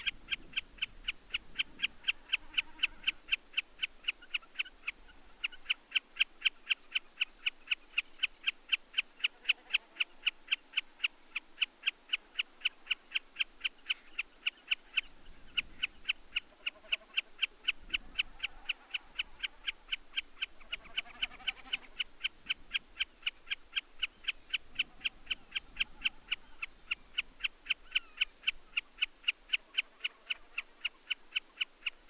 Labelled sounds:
Common Snipe (Gallinago gallinago)